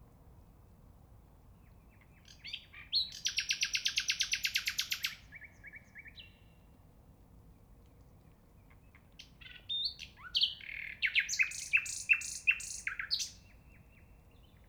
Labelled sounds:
Common Nightingale (Luscinia megarhynchos)